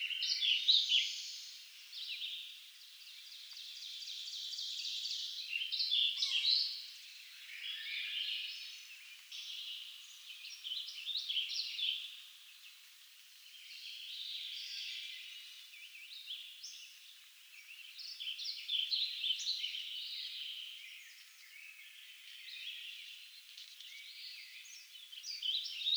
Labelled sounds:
Warbling Vireo (Vireo gilvus)
- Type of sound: song